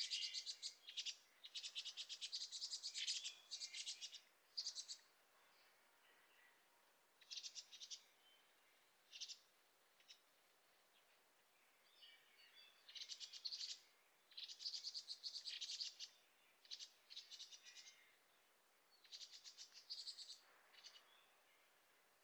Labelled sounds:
Vinous-throated Parrotbill (Sinosuthora webbiana)
- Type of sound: call